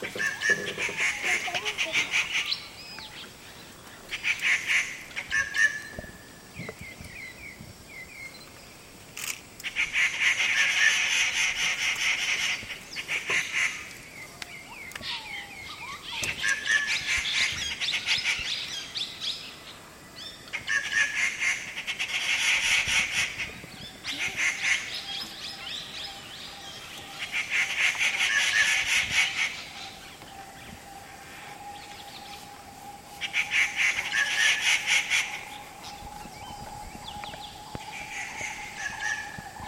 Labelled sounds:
Rufous Treepie (Dendrocitta vagabunda)
- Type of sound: call